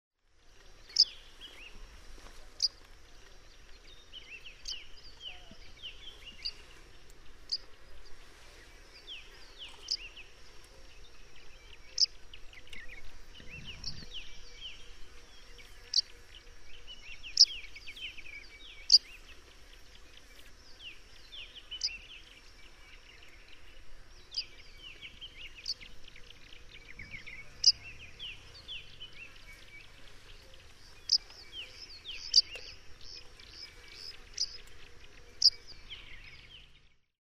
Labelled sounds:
Plain-backed Pipit (Anthus leucophrys)